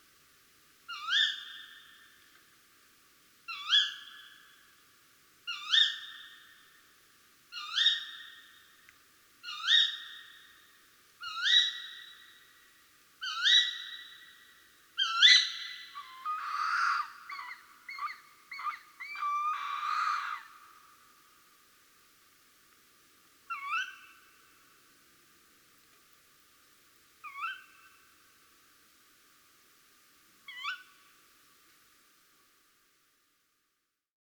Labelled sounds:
Tawny Owl (Strix aluco)